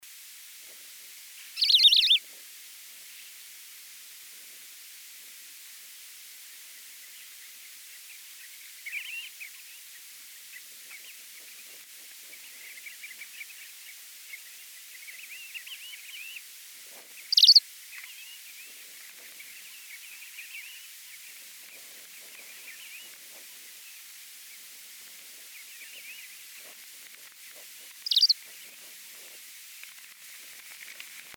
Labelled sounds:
White-throated Canary (Crithagra albogularis)
- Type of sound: song
- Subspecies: albogularis
- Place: c35km from R355 on rd into Tankwa Karoo NP, Breede River DC, Cape Winelands, Western Cape, South Africa
- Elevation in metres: 400
- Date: 2019-10-23 08:43